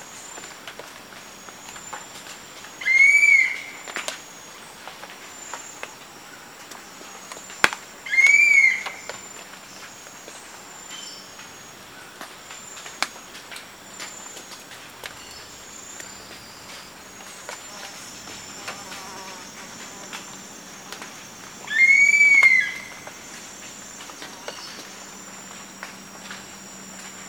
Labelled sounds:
Plumbeous Hawk (Cryptoleucopteryx plumbea)